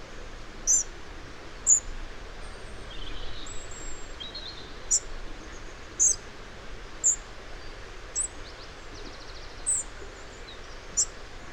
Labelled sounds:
Spotted Flycatcher (Muscicapa striata)
- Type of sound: song